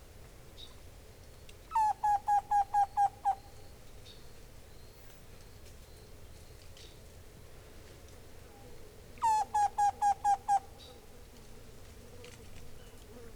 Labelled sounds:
Amazonian Antpitta (Hylopezus berlepschi)
- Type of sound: song
- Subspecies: berlepschi
- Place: Parauapebas, Pará, Brazil
- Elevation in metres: 260
- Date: 2022-06-26 11:10
- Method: in the hand